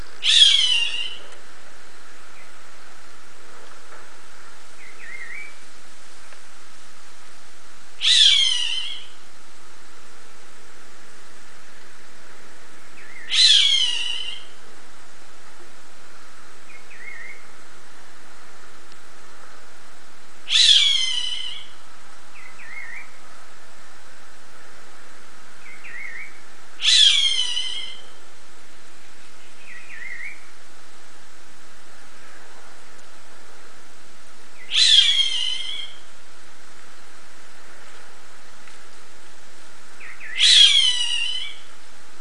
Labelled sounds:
Roadside Hawk (Rupornis magnirostris)
- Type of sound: call
- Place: Sitio Tomio, Salete, Santa Catarina State, Brazil
- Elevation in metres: 460
- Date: 2011-05-17 15:01